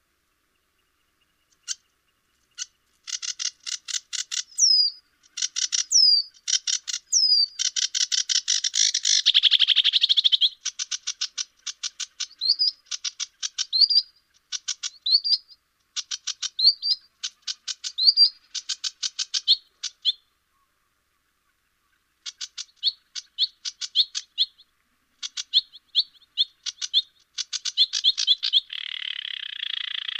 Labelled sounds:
Sedge Warbler (Acrocephalus schoenobaenus)
- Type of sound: song